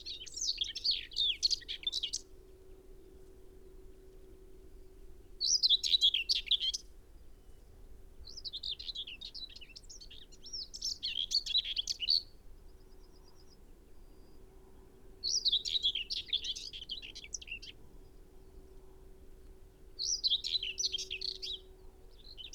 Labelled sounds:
Common Whitethroat (Curruca communis)
- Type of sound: song